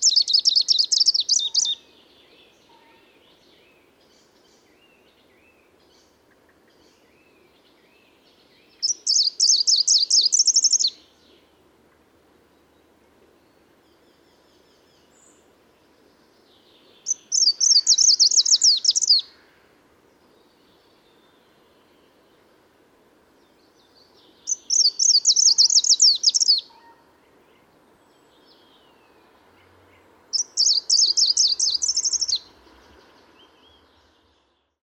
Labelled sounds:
Greenish Warbler (Phylloscopus trochiloides)
- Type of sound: song